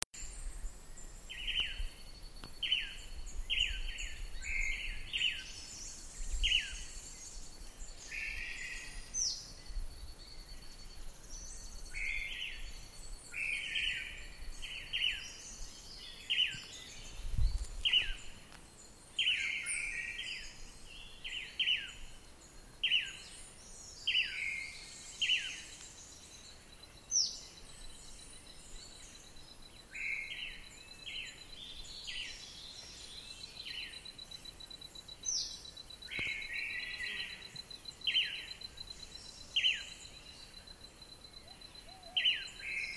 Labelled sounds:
Yungas Manakin (Chiroxiphia boliviana)
- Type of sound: call
- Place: Urpuma, Sandillani, PNN Cotapata, La Paz, Bolivia
- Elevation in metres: 1950